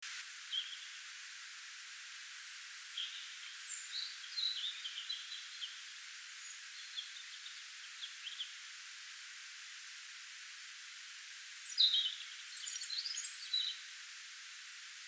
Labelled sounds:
European Robin (Erithacus rubecula)
- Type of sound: song
- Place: Siebentischwald, Augsburg, Bavarian Swabia, Bavaria -weLAGERÄ-kl.tan2, Germany
- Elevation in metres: 500
- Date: 2016-05-11 21:30